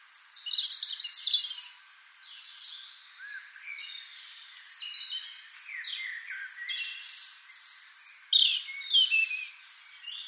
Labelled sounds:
European Robin (Erithacus rubecula)